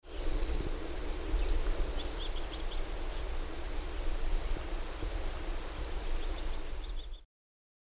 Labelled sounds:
Grey Wagtail (Motacilla cinerea)
- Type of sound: flight call
- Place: Gmina Iłowo-Osada, Działdowo County, Warmian-Masurian Voivodeship, Poland
- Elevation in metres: 150
- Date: 2018-09-16 08:30